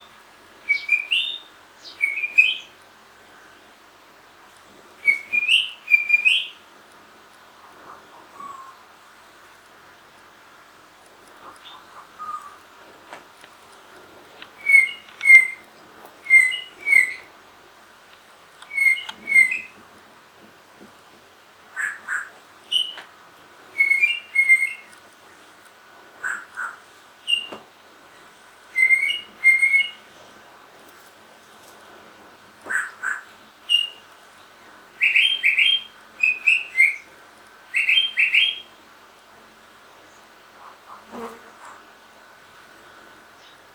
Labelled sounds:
Bokmakierie (Telophorus zeylonus)
- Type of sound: song
- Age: juvenile
- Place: Patatsfontein, Montagu, Western Cape, South Africa
- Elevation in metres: 540
- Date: 2013-01-16 12:16
- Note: Juvenile practising song phrases: bokmakierie bokmakierie (?) bokmakierie bokmakierie wokwok hoo! wokwokwok hoo! putee-putee putee-putee putee-putee bokbok-chik! whoree whoree bokbok-chik! whoree whoree bokbok-chik! putee-putee whit whoo putee-putee wokwokwokwok {Sorry about mono recording...}